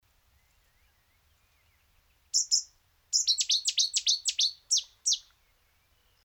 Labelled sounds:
Cetti's Warbler (Cettia cetti)
- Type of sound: song
- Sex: male
- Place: laguna del rincón, córdoba, andalucía, Spain
- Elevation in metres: 340
- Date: 2018-04-08